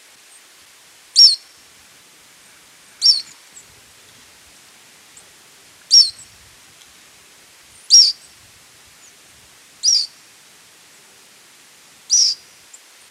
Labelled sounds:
Black-throated Thistletail (Asthenes harterti)
- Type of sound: call